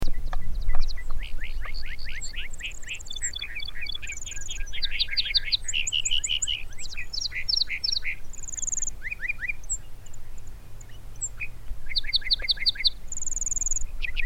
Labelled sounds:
Lark Bunting (Calamospiza melanocorys)
- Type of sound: song
- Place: CPER fields I - Pawnee Grasslands, Weld County, Colorado, United States
- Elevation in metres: 1600
- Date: 2013-06-05 09:27
- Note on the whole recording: Two males. One bird perches on yucca stem and begins larking display. Song starts after bird reaches the apex of its ascent and sings until he reaches the ground. Gap in recording spans about one minute. Habitat is lightly grazed or ungrazed experimental grassland in gently rolling shortgrass prairie